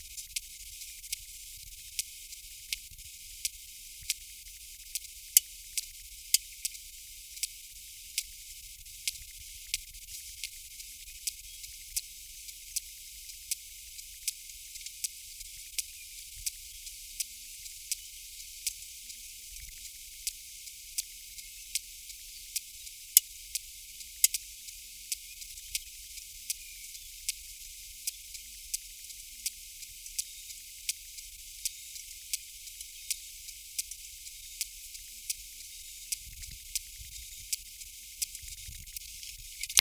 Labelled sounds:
Poecilimon pergamicus
- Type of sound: calling song